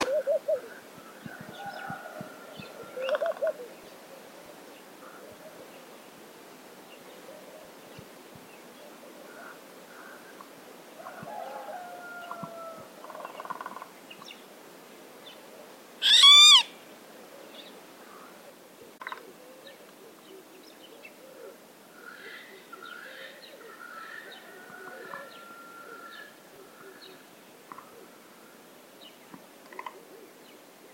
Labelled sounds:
Golden-tailed Woodpecker (Campethera abingoni)
- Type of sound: call, drumming
- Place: Klerksdorp, Southern DC, North West, South Africa
- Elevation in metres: 1400
- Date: 2018-08-11 06:30